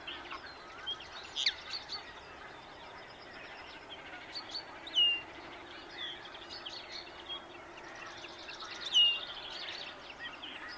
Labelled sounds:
Common Linnet (Linaria cannabina)
- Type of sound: song